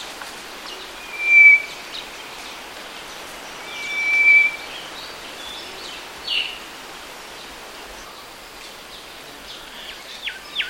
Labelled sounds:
Wallacean Whistler (Pachycephala arctitorquis)